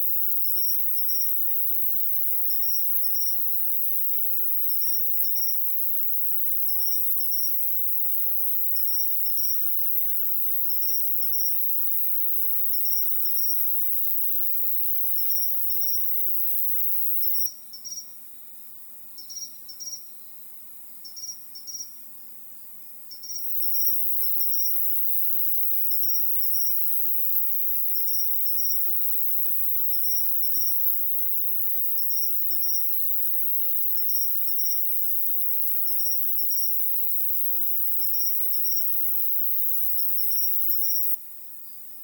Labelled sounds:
Ruspolia lineosa
- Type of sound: calling song